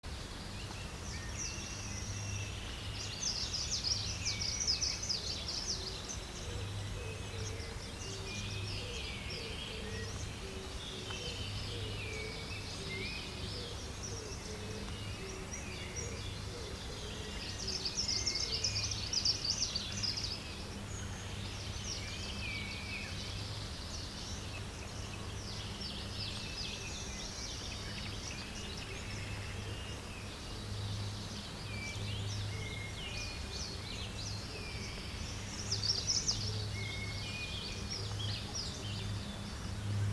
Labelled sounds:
Two-barred Warbler (Phylloscopus plumbeitarsus)
- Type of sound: song
- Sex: male
- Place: Gornyy Khutor, Chernigovskiy rayon, Primorskiy kray, Russian Federation
- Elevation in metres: 180
- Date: 2015-05-20 08:00